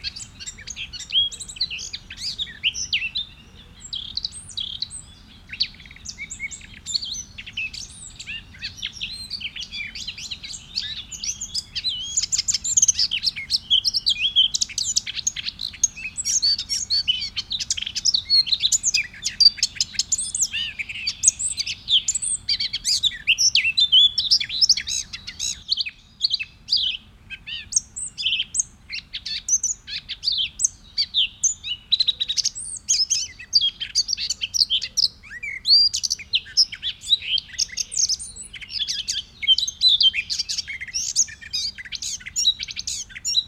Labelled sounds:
Eurasian Blackcap (Sylvia atricapilla)
- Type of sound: song